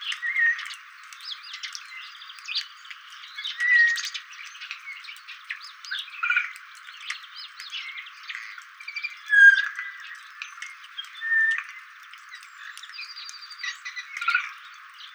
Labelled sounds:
Eurasian Jay (Garrulus glandarius)
- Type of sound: call, song
- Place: Mława (near Mlawa), Mława County, Masovian Voivodeship, Poland
- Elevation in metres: 140
- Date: 2013-04-03 14:00
- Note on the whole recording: In the garden. Big noise: rain, wind and cars. Recording filtered, light noise reduction